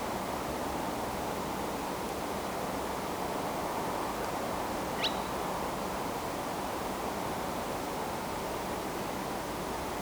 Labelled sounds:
Spotted Crake (Porzana porzana)
- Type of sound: nocturnal flight call
- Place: Mouroux, Seine-et-Marne, Île-de-France, France
- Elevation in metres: 140
- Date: 2024-04-06 00:30